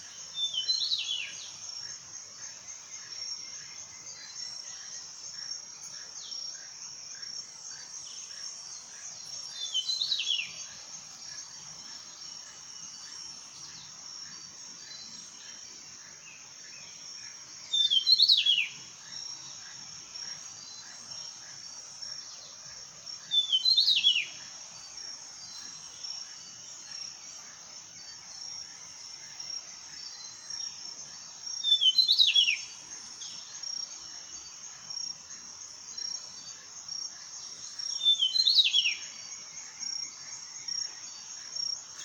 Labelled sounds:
Rufous-breasted Wren (Pheugopedius rutilus)
- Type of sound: song